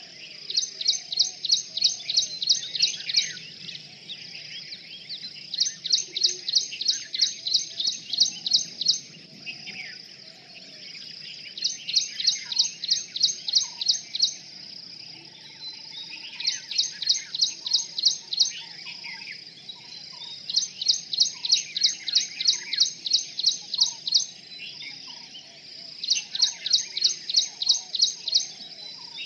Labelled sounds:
Ashy Prinia (Prinia socialis)
- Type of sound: song